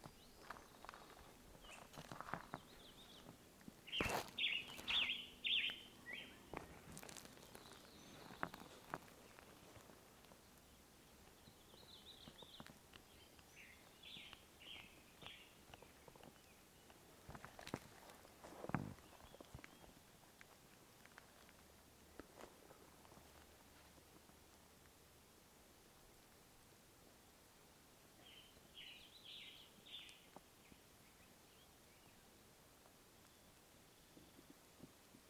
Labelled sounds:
Hepatic Tanager (Piranga hepatica)
- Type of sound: song